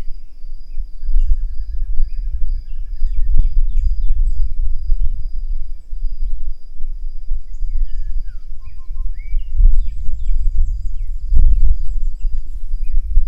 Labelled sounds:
Antioquia Wren (Thryophilus sernai)
- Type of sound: song